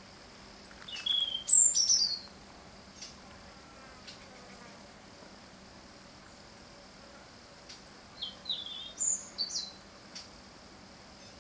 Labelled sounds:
European Robin (Erithacus rubecula)
- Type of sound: song